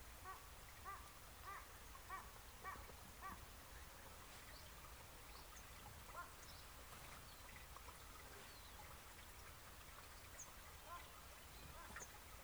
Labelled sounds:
Spanish Imperial Eagle (Aquila adalberti)